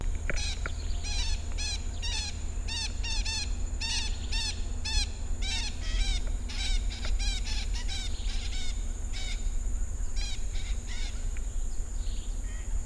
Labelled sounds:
Long-tailed Parakeet (Psittacula longicauda)
- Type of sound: flight call
- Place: Planted Forests Zone, Wildlife Buffer, Sarawak, Malaysia
- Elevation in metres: 55
- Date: 2011-03-25 15:00
- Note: Visual confirmation